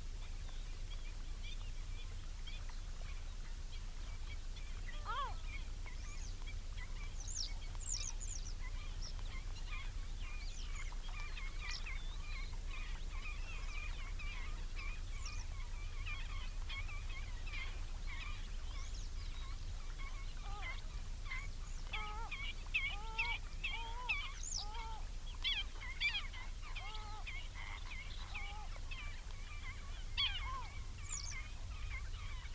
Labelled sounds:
Western Yellow Wagtail (Motacilla flava)